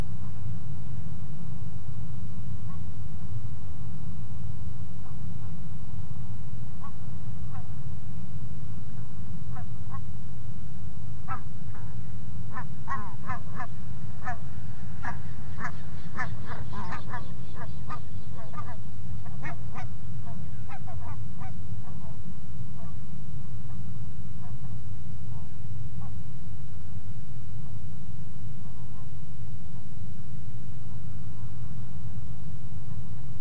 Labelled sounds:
Barnacle Goose (Branta leucopsis)
- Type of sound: nocturnal flight call
- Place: Tory Island, County Donegal, County Donegal, Ireland
- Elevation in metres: 10
- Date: 2021-10-15 03:00